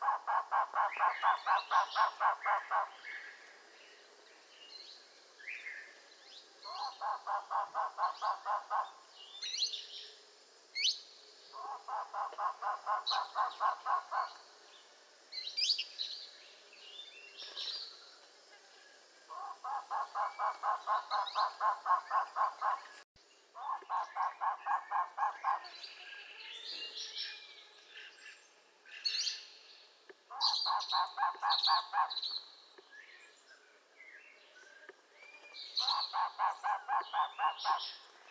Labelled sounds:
Elegant Trogon (Trogon elegans)
- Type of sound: song